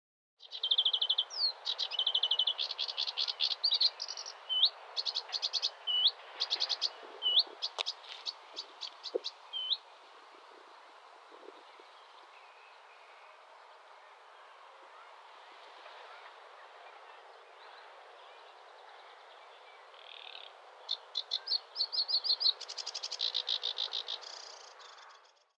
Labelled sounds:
Sedge Warbler (Acrocephalus schoenobaenus)
- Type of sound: song
- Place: Towy River @ Carmarthenshire, Wales, United Kingdom
- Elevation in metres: 0
- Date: 2019-06-04 11:30